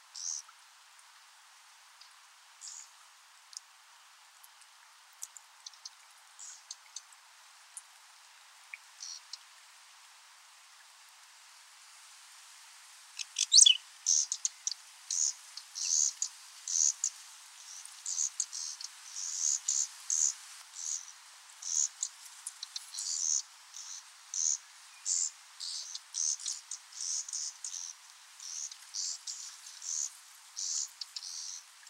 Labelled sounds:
Whinchat (Saxicola rubetra)